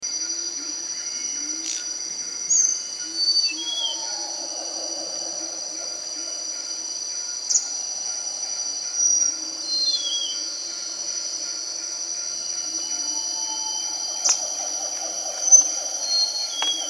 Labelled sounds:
Grey-chested Jungle Flycatcher (Cyornis umbratilis)
- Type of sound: song
- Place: Way Kambas NP, Lampung, Sumatra, Indonesia
- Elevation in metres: 30
- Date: 2016-07-13 10:35
- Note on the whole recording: Same bird as XC409190